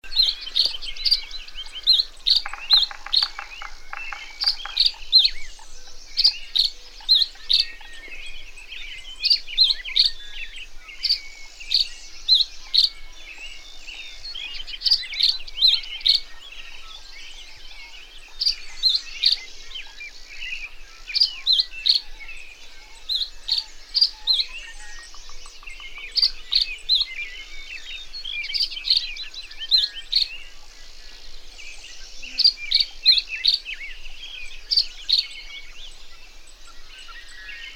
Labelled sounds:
Tree Swallow (Tachycineta bicolor)
- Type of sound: song
- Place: 3 km south of Fishing Lake, SK, Canada
- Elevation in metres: 3
- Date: 2013-05-28 04:25